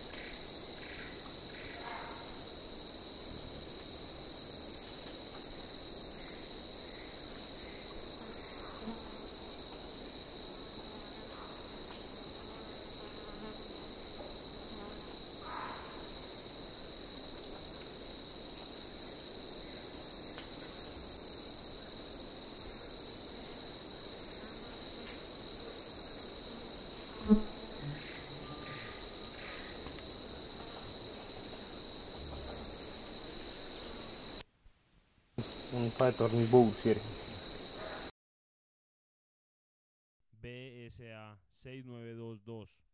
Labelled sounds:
Straight-billed Hermit (Phaethornis bourcieri)